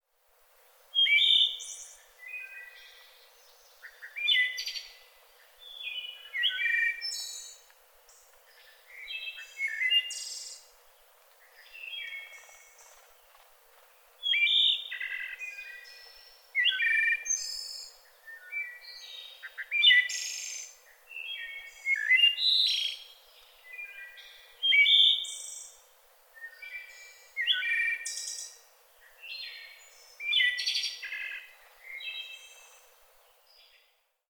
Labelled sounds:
Wood Thrush (Hylocichla mustelina)
- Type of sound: song
- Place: Sewanee, Franklin County, Tennessee, United States
- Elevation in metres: 580
- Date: 2007-06-02 19:45
- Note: Two birds counter-singing